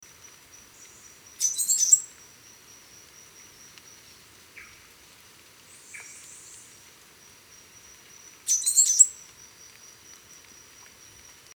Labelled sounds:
Sooty Grassquit (Asemospiza fuliginosa)
- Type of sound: song
- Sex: male
- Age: adult
- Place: Uruçuca, Uruçuca, Bahia, Brazil
- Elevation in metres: 150
- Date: 2021-01-22 10:30